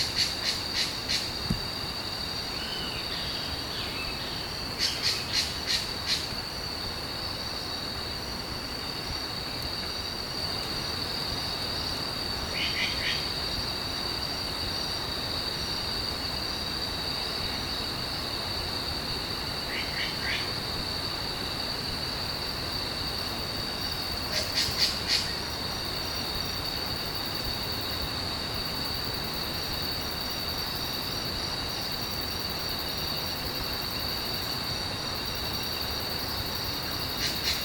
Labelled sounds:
Pale-breasted Thrush (Turdus leucomelas)